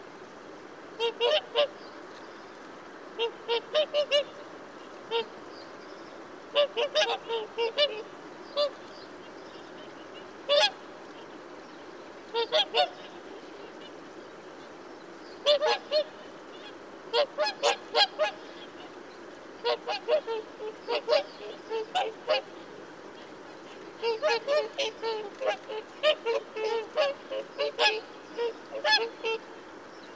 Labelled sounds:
Whooper Swan (Cygnus cygnus)
- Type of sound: song
- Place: Ballangen kommune, Nordland, Norway
- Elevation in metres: 90
- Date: 2008-04-29 08:00